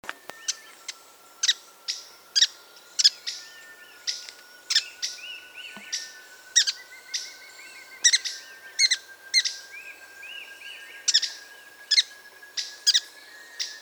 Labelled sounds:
Oustalet's Tyrannulet (Phylloscartes oustaleti)
- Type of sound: call, song
- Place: Intervales State Park. Carmo road, Brazil
- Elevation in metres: 900
- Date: 2003-02-12 07:08
- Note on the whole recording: humid forest - two birds